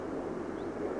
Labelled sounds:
Common Chiffchaff (Phylloscopus collybita)
- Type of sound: call, nocturnal flight call
- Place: Ambazac, Haute-Vienne, Nouvelle-Aquitaine, France
- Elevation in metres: 400
- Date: 2020-07-25 05:23